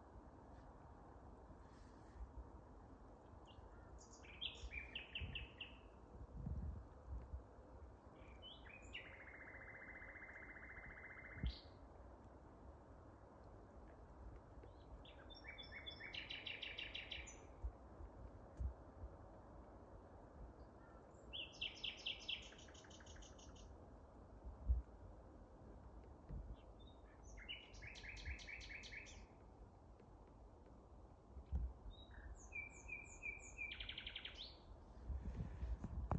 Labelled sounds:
Common Nightingale (Luscinia megarhynchos)
- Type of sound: song